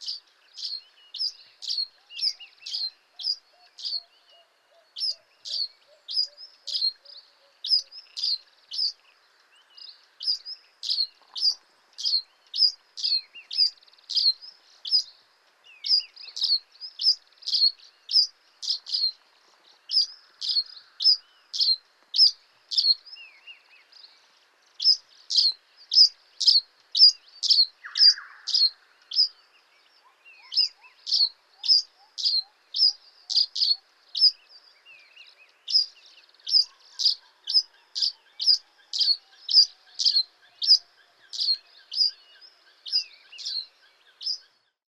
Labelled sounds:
Patagonian Sierra Finch (Phrygilus patagonicus)
- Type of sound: song